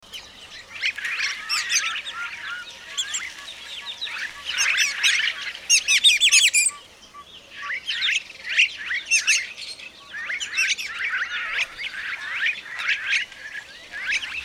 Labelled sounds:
Wattled Starling (Creatophora cinerea)
- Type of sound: call
- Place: Lake Awassa, Ethiopia
- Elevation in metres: 1700
- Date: 2015-01-09 07:50
- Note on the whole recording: natural vocalizations; calls from a flock of several hundred birds moving both on the ground and in short trees along the lake shore patch. Most of the calling came as parts of the flock were flying from place to place